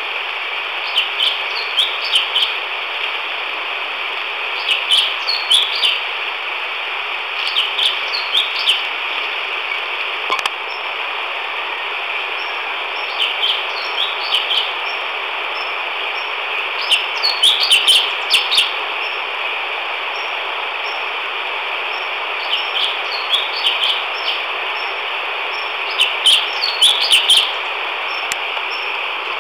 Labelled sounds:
Orange-bellied Leafbird (Chloropsis hardwickii)
- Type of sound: call